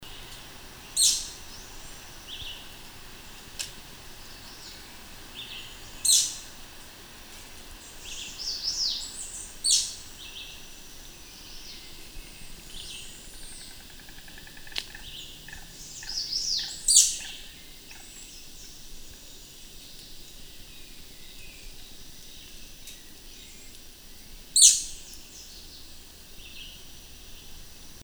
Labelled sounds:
Hooded Gnateater (Conopophaga roberti)
- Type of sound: chamado
- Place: Sede do PARNA, Ubajara-CE, Ceará, Brazil
- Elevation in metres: 880
- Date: 2017-02-16 15:45
- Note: remarks:Macho adulto; habitat:Floresta úmida; recorder:Sony PCM-M10; microphone:Sennheiser ME-066; volume setting:6.; weather:Nublado